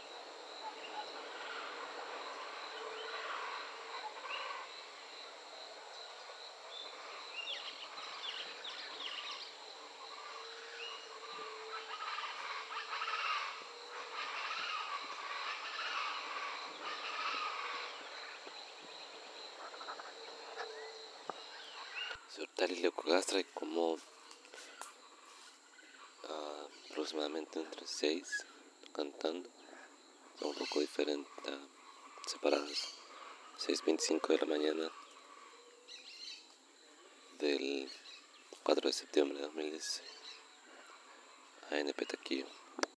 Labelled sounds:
White-bellied Chachalaca (Ortalis leucogastra)
- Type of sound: song